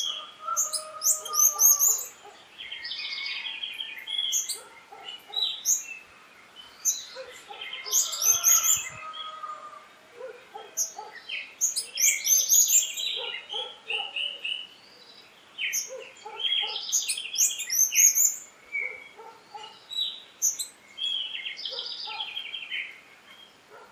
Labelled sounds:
Crowned Slaty Flycatcher (Griseotyrannus aurantioatrocristatus)
- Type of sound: song